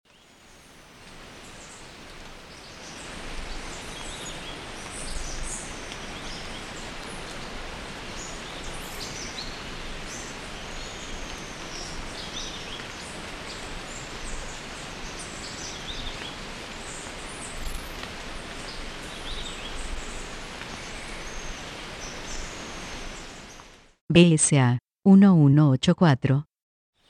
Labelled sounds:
Grey-breasted Wood Wren (Henicorhina leucophrys)